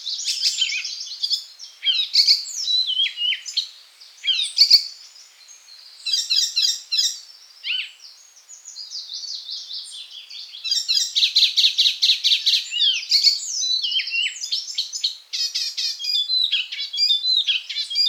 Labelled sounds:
Icterine Warbler (Hippolais icterina)